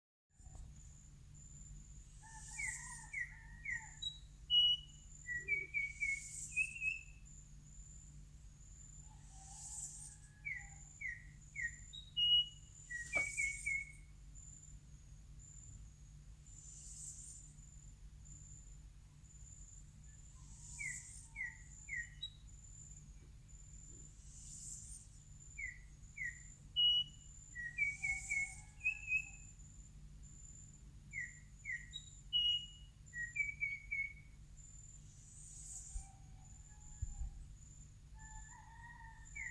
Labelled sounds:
Yellow Oriole (Icterus nigrogularis)
- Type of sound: song
- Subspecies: curasoensis
- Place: Willemstad, Curaçao (and NOT Venezuela) Curacao not an option in drop-down menu, Venezuela
- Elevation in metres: 10
- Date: 2018-10-24 05:30
- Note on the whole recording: Still not 100% sure about species ID. All help is welcome